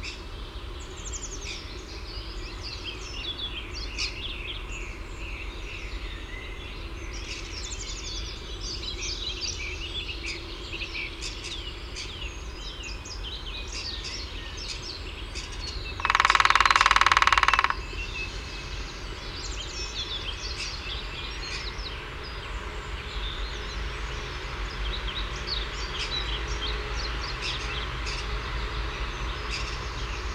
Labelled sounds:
Lesser Spotted Woodpecker (Dryobates minor)
- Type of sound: drumming